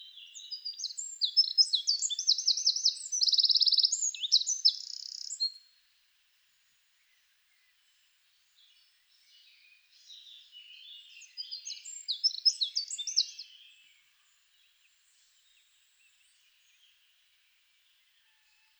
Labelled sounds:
Eurasian Wren (Troglodytes troglodytes)
- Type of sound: song